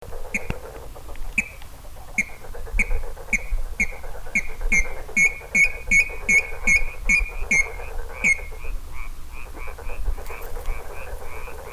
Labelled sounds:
Brown-cheeked Rail (Rallus indicus)
- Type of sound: song
- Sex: male
- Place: Khasanskiy rayon, Primorskiy kray, Russian Federation
- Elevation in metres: 130
- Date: 2015-05-08 21:00